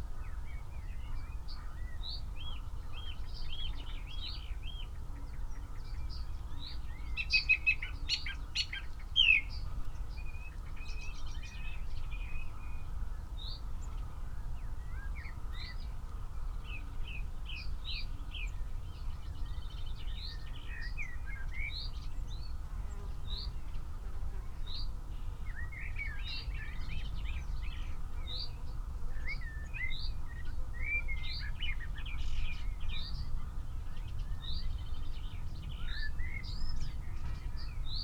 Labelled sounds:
Song Thrush (Turdus philomelos)
- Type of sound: song